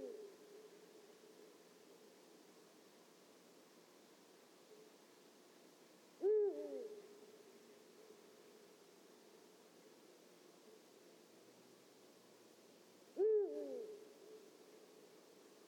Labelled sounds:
Eurasian Eagle-Owl (Bubo bubo)
- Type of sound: song